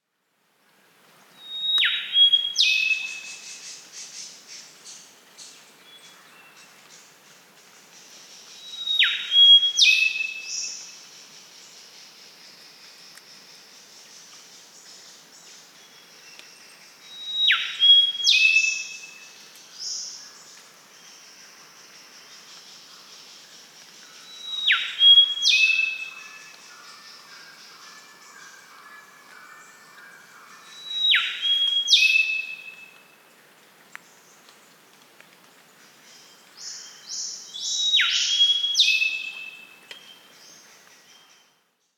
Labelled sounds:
Olive Whistler (Pachycephala olivacea)
- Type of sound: song
- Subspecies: macphersoniana
- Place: Werrikimbe National Park, Australia
- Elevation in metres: 1100
- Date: 2016-07-18 07:30